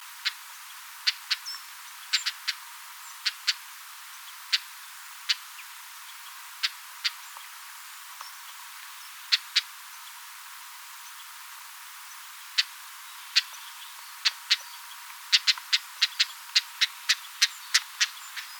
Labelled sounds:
Cyprus Wheatear (Oenanthe cypriaca)
- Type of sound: call
- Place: Mount Olympos, Limassol, Cyprus
- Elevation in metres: 1800
- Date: 2016-07-28 17:30
- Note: calls of an adult bird